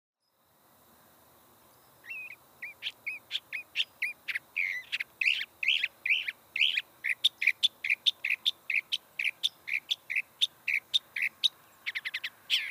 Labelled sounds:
California Thrasher (Toxostoma redivivum)
- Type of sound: song
- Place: plateau road south of Monument Road, San Diego, San Diego County, California, United States
- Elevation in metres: 80
- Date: 2015-04-11 05:34